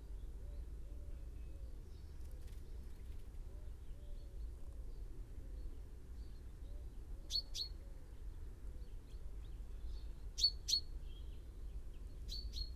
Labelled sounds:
Common Chaffinch (Fringilla coelebs)
- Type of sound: call